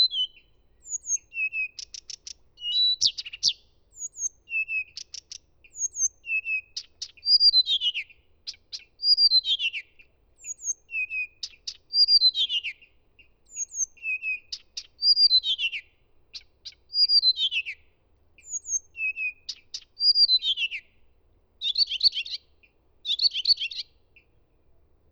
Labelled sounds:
Blyth's Reed Warbler (Acrocephalus dumetorum)
- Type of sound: song